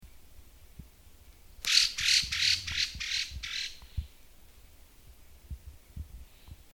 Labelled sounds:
Sooty Thrush (Turdus nigrescens)
- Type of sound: call
- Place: Upper Savegre River Valley, San Jose, Costa Rica
- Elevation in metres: 2700
- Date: 2013-06-23 18:15
- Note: Dusk call, given after sunset